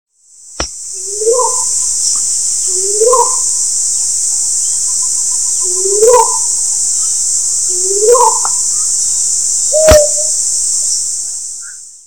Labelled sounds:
Mottled Wood Owl (Strix ocellata)
- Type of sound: duet
- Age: adult
- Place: Dadra and Nagar Haveli Wildlife Sanctuary, India
- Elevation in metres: 100
- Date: 2021-04-01 07:30